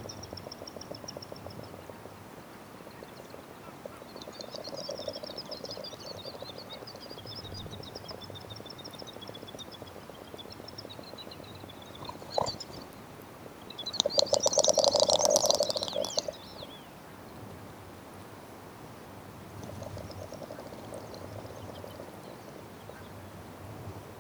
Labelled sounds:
Great Snipe (Gallinago media)
- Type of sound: song